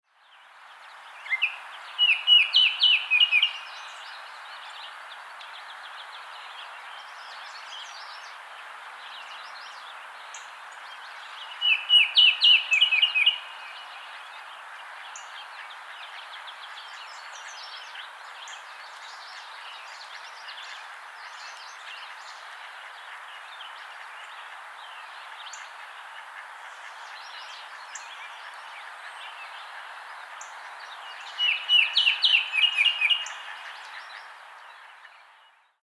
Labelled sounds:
Baltimore Oriole (Icterus galbula)
- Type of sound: song
- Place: Powderhorn Park, Minneapolis, Hennepin, Minnesota, United States
- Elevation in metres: 250
- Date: 2012-05-21 06:30
- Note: Natural song from a male 20m up in a cottonwood in urban park. Seen